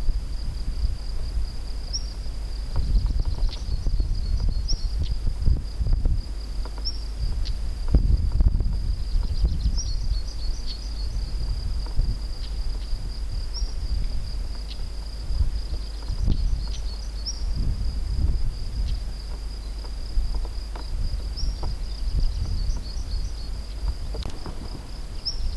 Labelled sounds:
European Stonechat (Saxicola rubicola)
- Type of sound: alarm call